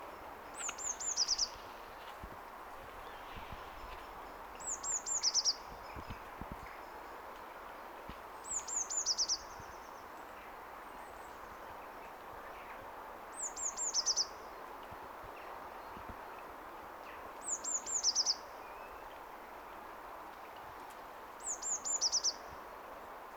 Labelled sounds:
Eurasian Blue Tit (Cyanistes caeruleus)
- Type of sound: song
- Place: Sandford-on-Thames, Oxfordshire, England, United Kingdom
- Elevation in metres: 50
- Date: 2021-01-25 13:59